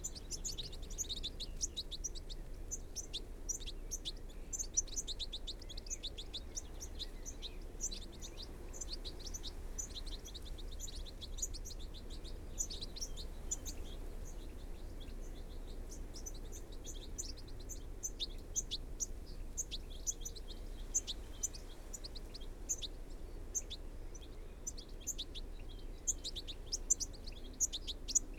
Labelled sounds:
European Goldfinch (Carduelis carduelis)